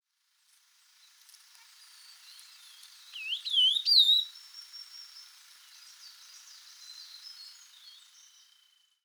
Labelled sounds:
Bar-throated Minla (Actinodura strigula)
- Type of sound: song
- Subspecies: castanicauda
- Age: adult
- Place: Doi Inthanon National Park, Summit, Thailand
- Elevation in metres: 2500
- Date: 2022-04-11 10:00